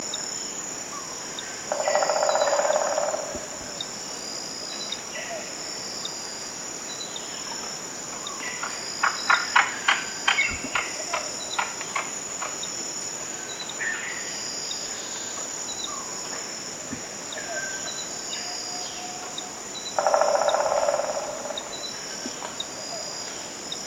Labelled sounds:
Lineated Woodpecker (Dryocopus lineatus)
- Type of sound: drumming
- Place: Roura, Montagne des Chevaux, French Guiana
- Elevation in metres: 110
- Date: 2019-01-13 09:00